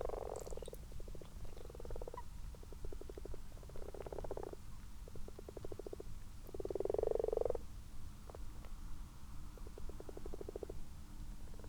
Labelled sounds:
Common Frog (Rana temporaria)
- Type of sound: advertisement call